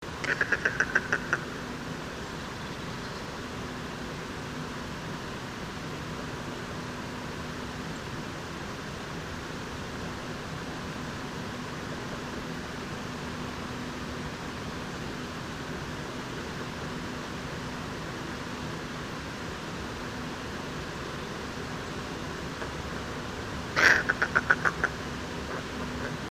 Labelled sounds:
Common Merganser (Mergus merganser)
- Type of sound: call
- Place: Aarberg BE, Switzerland
- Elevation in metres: 350
- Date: 2006-12-02